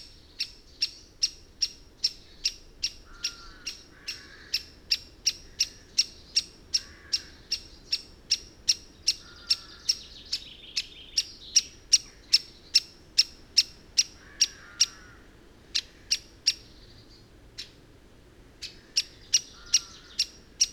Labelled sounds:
Great Spotted Woodpecker (Dendrocopos major)
- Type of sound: alarm call